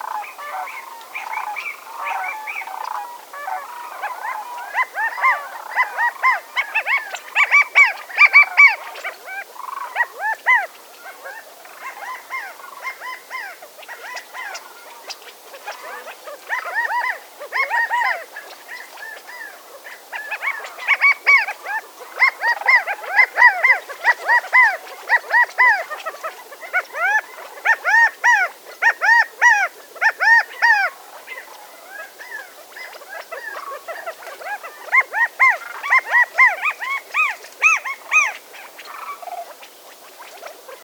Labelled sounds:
California Quail (Callipepla californica)